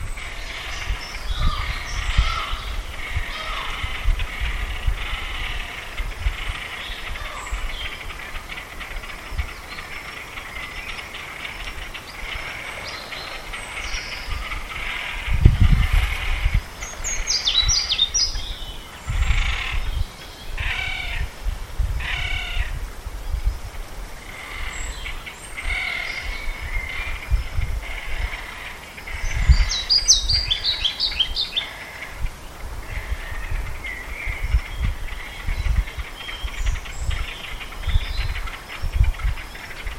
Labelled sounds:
European Pied Flycatcher (Ficedula hypoleuca)
- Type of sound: song